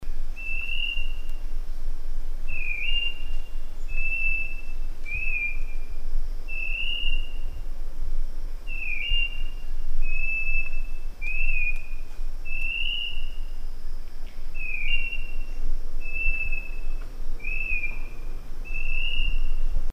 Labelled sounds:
Great Shortwing (Heinrichia calligyna)
- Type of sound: song
- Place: Sulawesi, Lore Lindu, Danau Tambing, Indonesia
- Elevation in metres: 1700
- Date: 2011-08-09 06:45